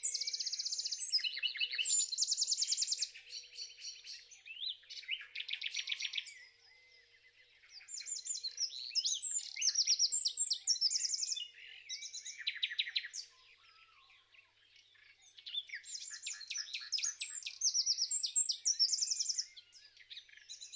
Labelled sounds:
Common Blackbird (Turdus merula)